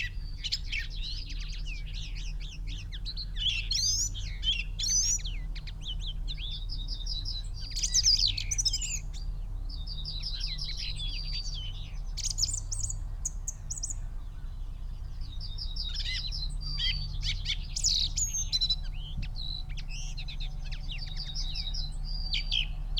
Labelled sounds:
Song Thrush (Turdus philomelos)
- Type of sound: song